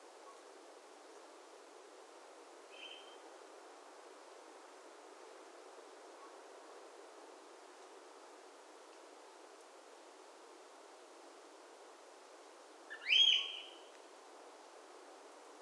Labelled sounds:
Eurasian Oystercatcher (Haematopus ostralegus)
- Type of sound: flight call, nocturnal flight call
- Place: tuin Guus, Laplacestraat Amsterdam, Netherlands
- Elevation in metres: 0
- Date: 2019-07-03 02:07
- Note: Recorded in an urban garden in Amsterdam-Watergraafsmeer (east part of the city), surrounded by houses of 10 meters high. The garden itself is at 5 meter below sea level ... very close flyby